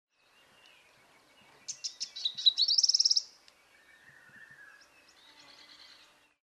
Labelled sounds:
White-bellied Sunbird (Cinnyris talatala)
- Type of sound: song
- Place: Ladysmith area, Kwazulu-Natal, South Africa
- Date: 2014-10-27 09:00